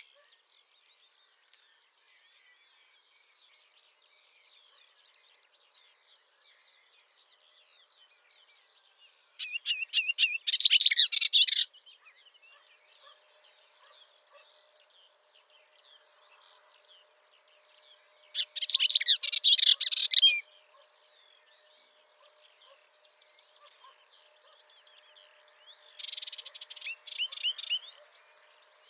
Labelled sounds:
Melodious Warbler (Hippolais polyglotta)
- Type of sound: song